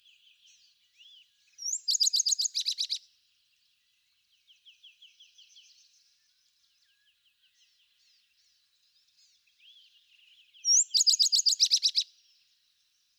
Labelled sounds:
Oaxaca Sparrow (Aimophila notosticta)
- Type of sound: song
- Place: San Agustín Etla, San Agustín Etla, Oaxaca, Mexico
- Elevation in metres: 1800
- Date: 2023-05-06 06:52